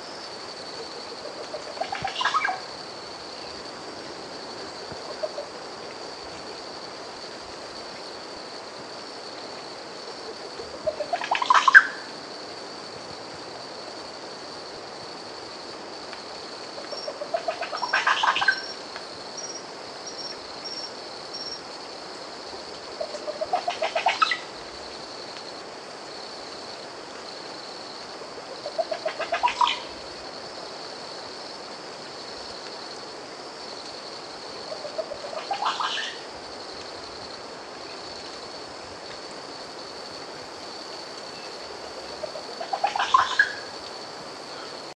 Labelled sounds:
Dusky-green Oropendola (Psarocolius atrovirens)
- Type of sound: song